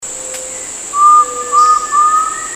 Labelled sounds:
Undulated Tinamou (Crypturellus undulatus)
- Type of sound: song
- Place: Manu Wildlife Centre, Madre de Dios, Peru
- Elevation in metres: 250
- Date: 2009-11-27